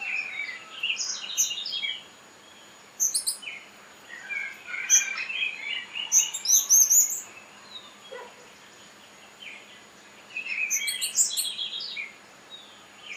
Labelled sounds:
Crowned Slaty Flycatcher (Griseotyrannus aurantioatrocristatus)
- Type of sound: song